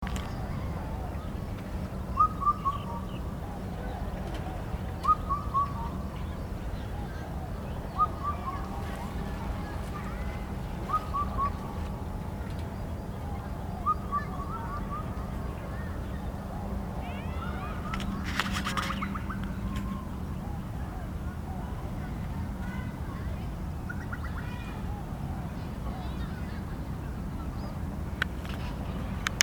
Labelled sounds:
Indian Cuckoo (Cuculus micropterus)
- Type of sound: song
- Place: Nanchang, Jiangxi, China
- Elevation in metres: 20
- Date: 2014-05-10 16:00
- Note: Male calling in slow patrol filght. Female following behind, giving trill on recording